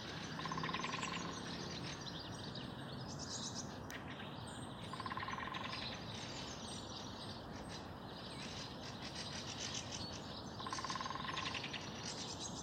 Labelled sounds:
Great Spotted Woodpecker (Dendrocopos major)
- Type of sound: drumming